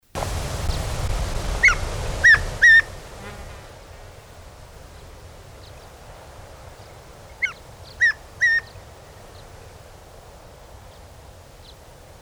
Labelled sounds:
Tawny Antpitta (Grallaria quitensis)
- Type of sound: song
- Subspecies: quitensis
- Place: Finca Indostan, sobre Vereda La Cascada, Anzoategui, Tolima, Colombia
- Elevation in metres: 3500
- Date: 1999-08-10 12:00